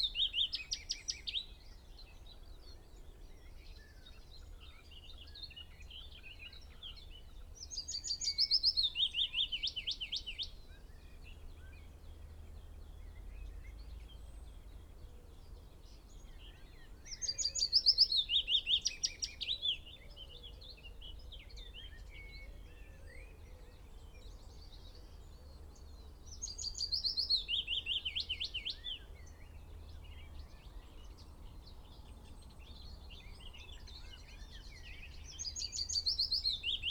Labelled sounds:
Willow Warbler (Phylloscopus trochilus)
- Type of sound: song